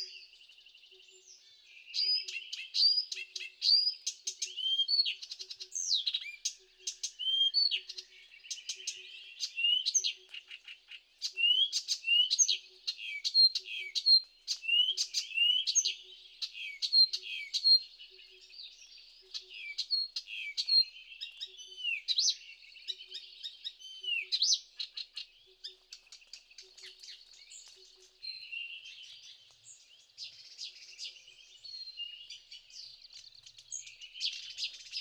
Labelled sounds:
Blyth's Reed Warbler (Acrocephalus dumetorum)
- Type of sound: song